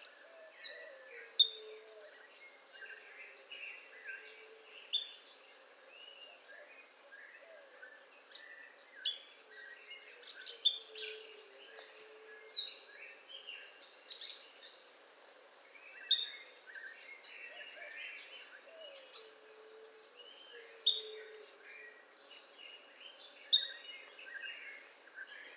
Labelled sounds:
Streak-backed Oriole (Icterus pustulatus)